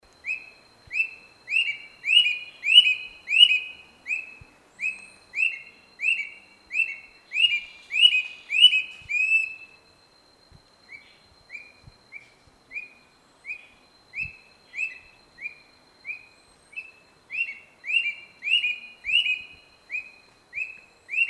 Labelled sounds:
Bright-rumped Attila (Attila spadiceus)
- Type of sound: song
- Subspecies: parvirostris
- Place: RNA El Dorado, Sierra de Santa Marta, Magdalena, Colombia
- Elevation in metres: 1800
- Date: 2009-01-31 7:30